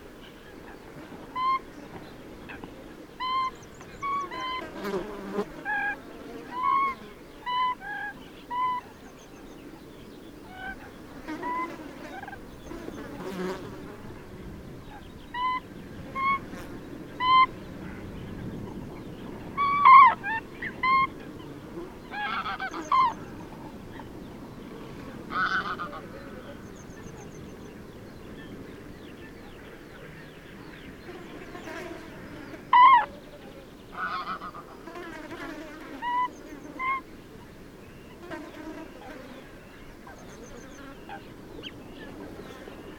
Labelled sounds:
Siberian Crane (Leucogeranus leucogeranus)
- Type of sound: flight call